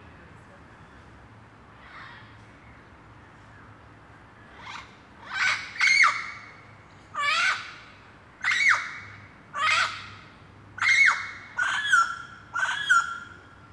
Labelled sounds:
Yellow-headed Amazon (Amazona oratrix)
- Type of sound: call